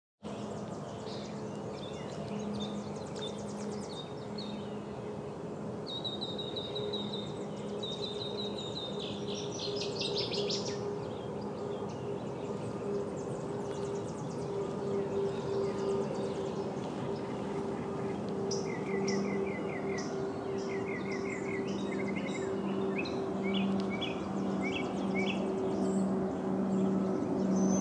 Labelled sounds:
Northern Waterthrush (Parkesia noveboracensis)
- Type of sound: song
- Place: Southaven, DeSoto County, Mississippi, United States
- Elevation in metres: 100
- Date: 2015-04-30 07:30
- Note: Heard singing below levee. Got closer while recording and the bird saw me and flew away chipping